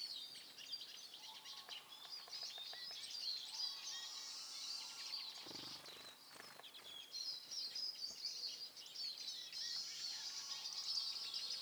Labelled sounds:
Eurasian Siskin (Spinus spinus)